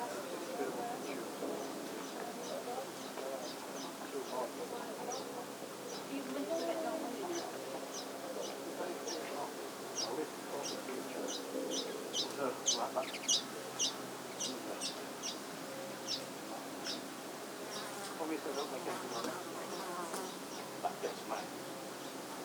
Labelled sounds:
Common Linnet (Linaria cannabina)
- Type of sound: call, flight call
- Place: Knott End-on-Sea, Fylde, Lancashire, England, United Kingdom
- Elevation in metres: 0
- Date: 2021-08-23 11:37